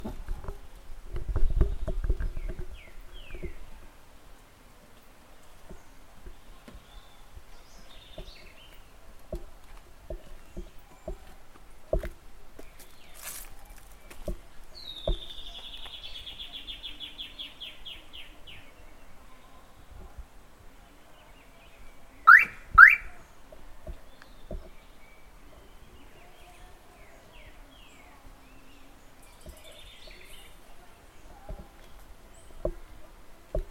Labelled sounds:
White-bellied Antbird (Myrmeciza longipes)
- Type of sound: song
- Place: Distracción, La Guajira, Colombia
- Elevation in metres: 500
- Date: 2016-07-01 15:30
- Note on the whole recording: One individual at forest edge. Recording distance was 12 meters